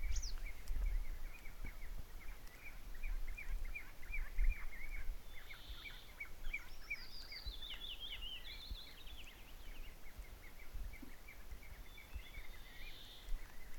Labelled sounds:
Common Ringed Plover (Charadrius hiaticula)